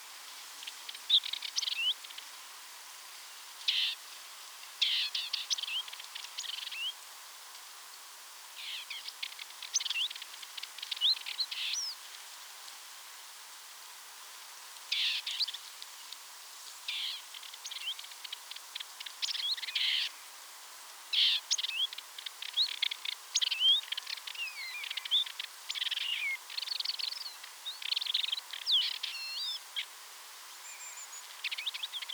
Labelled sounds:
Dartford Warbler (Curruca undata)
- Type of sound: mimicry song, song, subsong
- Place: Milly-la-Forêt, Essonne, Île-de-France, France
- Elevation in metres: 120
- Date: 2019-02-23 15:00